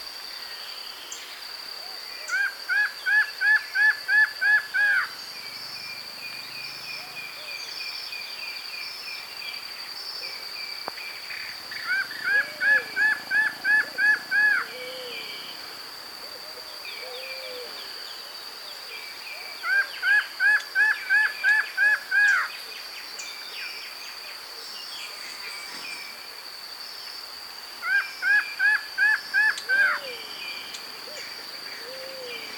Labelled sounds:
Upland Antshrike (Thamnophilus aroyae)
- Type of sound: song
- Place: Apolo, Franz Tamayo, Departamento de La Paz, Bolivia
- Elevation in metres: 1600
- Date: 2021-12-10 07:35